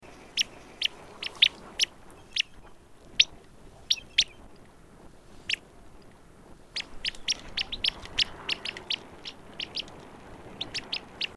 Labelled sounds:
Puna Plover (Charadrius alticola)
- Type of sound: call
- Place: Lagunas Yauriviri, Ayacucho, Peru
- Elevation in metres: 4520
- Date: 2011-03-29 12:00
- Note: natural vocalization, from three birds aggressively interacting on the edge of the lake. Extremely heavy wind noise partially filtered out